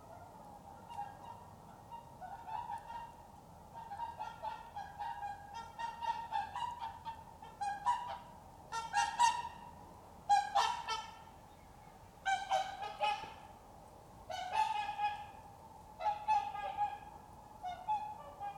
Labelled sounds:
Whooper Swan (Cygnus cygnus)
- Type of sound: flight call